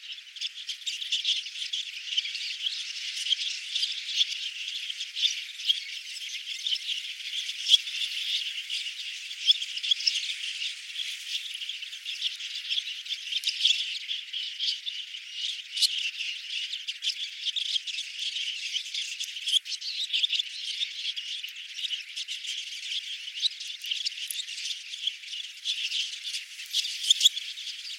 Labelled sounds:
Purple Sandpiper (Calidris maritima)
- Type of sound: call, flight call
- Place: Grindøysundet, Tromsø, Norway
- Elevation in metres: 1
- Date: 2015-01-18 11:00
- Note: Noise from traffic, flock of 50+ birds